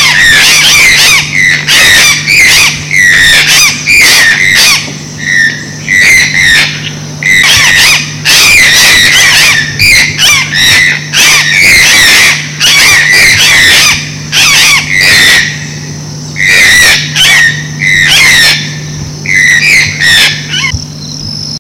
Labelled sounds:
Channel-billed Toucan (Ramphastos vitellinus)